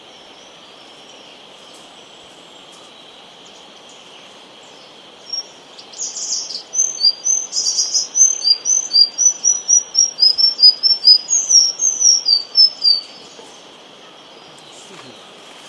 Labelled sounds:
White-gorgeted Flycatcher (Anthipes monileger)
- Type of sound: song